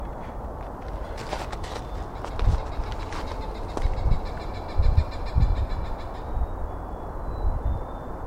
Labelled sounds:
Cooper's Hawk (Accipiter cooperii)
- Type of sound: song
- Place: Ile Sainte-Hélène, Canada
- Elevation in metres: 10
- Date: 2015-04-07 10:00